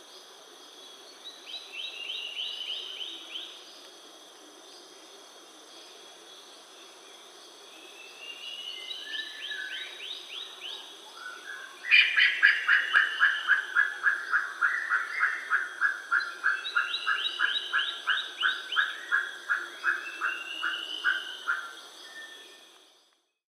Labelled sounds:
Malayan Peacock-Pheasant (Polyplectron malacense)
- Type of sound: call